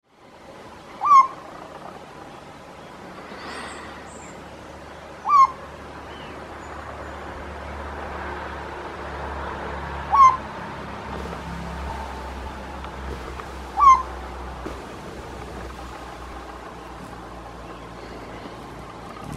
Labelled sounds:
Chucao Tapaculo (Scelorchilus rubecula)
- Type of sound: call
- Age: adult
- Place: Panguipulli (near Tratraico), Valdivia, Los Ríos, Chile
- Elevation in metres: 220
- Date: 2020-08-03 09:00